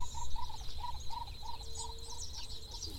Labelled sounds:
Green Ibis (Mesembrinibis cayennensis)
- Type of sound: flight call
- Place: Botucatu, São Paulo, Brazil
- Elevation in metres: 850
- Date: 2018-08-23 08:30